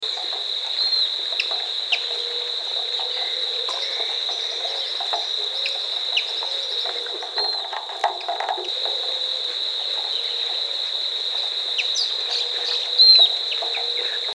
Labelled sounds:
Rufous Casiornis (Casiornis rufus)
- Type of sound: call
- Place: Near Tarapoto, San Martin, Peru
- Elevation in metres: 320
- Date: 2013-09-19 07:06